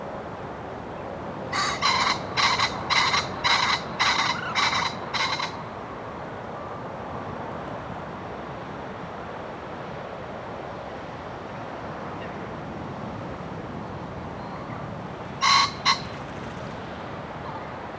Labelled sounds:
Common Pheasant (Phasianus colchicus)
- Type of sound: call
- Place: Jhihben, Taiwan
- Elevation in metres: 0
- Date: 2021-01-18 16:30